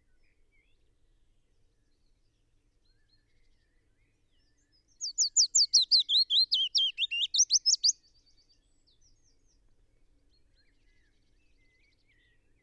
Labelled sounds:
Willow Warbler (Phylloscopus trochilus)
- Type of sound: song